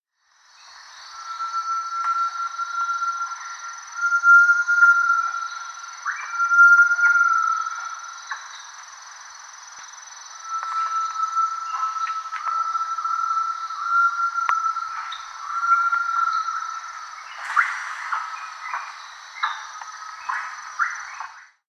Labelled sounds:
Great Tinamou (Tinamus major)
- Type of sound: song
- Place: Pantiacolla Lodge, Madre de Dios, Peru
- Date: 2009-07-26 17:00
- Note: ID certainty 100%. (Archiv. tape 545 side A track 13 seq. A)